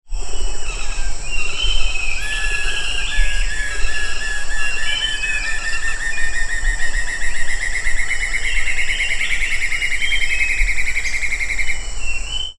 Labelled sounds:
Black-and-yellow Broadbill (Eurylaimus ochromalus)
- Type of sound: song
- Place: Mile 57 A transect, Tenasserim, Myanmar
- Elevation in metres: 190
- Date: 2006-10-17 08:19